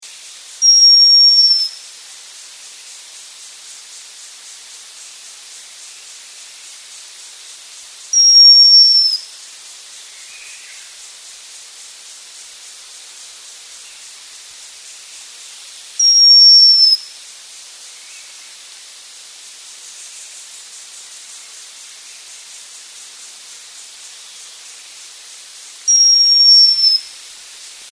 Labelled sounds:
Maroon-belted Chat-Tyrant (Ochthoeca thoracica)
- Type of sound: song
- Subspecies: angustifasciata
- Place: Parque Nacional Cutervo, Cajamarca, Peru
- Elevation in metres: 2500
- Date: 2003-08-29 11:00
- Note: Note that this is west of the Marañon, which has often been cited as the boundary between O. cinnamomeiventris and O. thoracica